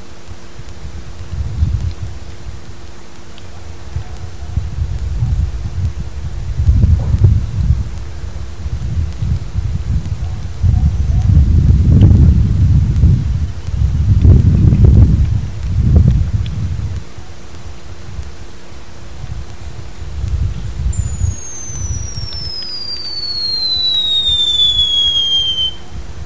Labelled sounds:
Sharpbill (Oxyruncus cristatus)
- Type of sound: song